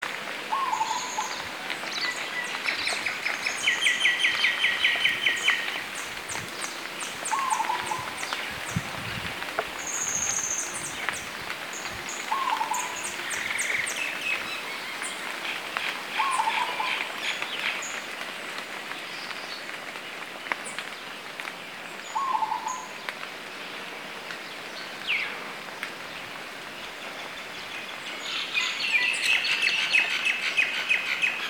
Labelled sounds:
Common Myna (Acridotheres tristis)
- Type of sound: call, song
- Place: Curepipe, Plaines Wilhems, Mauritius
- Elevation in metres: 600
- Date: 2014-11-18 09:00